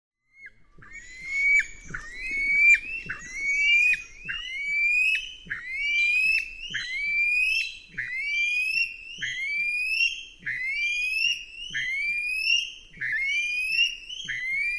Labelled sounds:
White-throated Rail (Dryolimnas cuvieri)
- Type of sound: song
- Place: Andasibe-Mantadia National Park, Toamasina, Madagascar
- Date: 2012-10-24 17:00